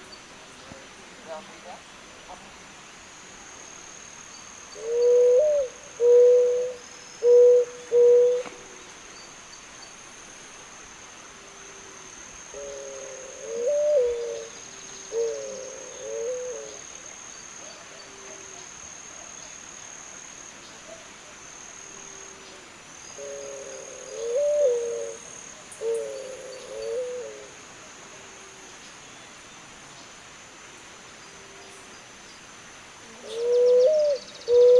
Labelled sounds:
Zenaida Dove (Zenaida aurita)
- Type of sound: song